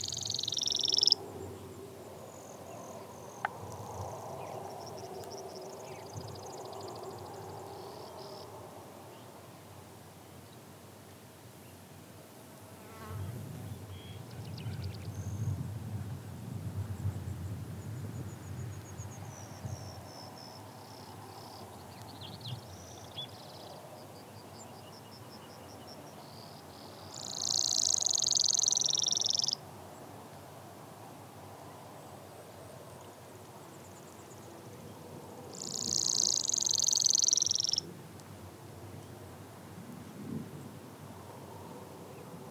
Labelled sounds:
Brewer's Sparrow (Spizella breweri)
- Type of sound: song